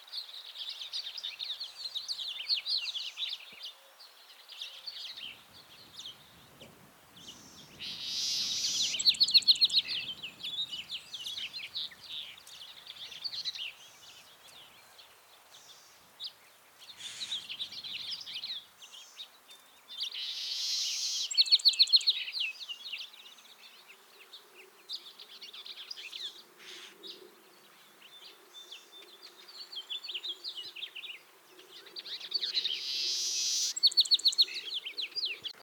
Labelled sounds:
Song Sparrow (Melospiza melodia)
- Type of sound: song